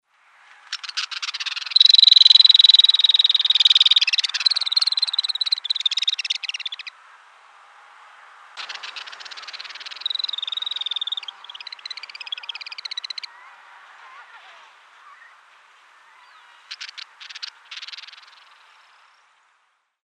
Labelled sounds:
Buff-breasted Earthcreeper (Upucerthia validirostris)
- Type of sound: song
- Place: PN Lauca, XV Region, Chile
- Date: 2004-11-15